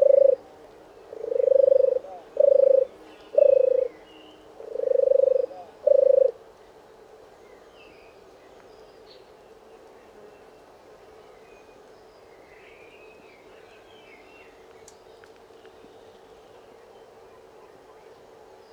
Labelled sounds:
European Turtle Dove (Streptopelia turtur)
- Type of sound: song